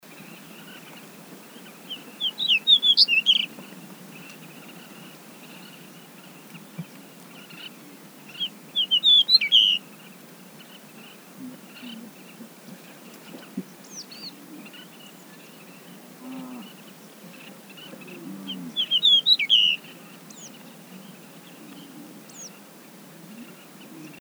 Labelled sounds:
Pied Bush Chat (Saxicola caprata)
- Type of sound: song
- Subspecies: burmanicus
- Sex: male
- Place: Prolay, Kouk Thlok Kraom, Cambodia
- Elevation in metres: 20
- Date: 2013-03-09 08:20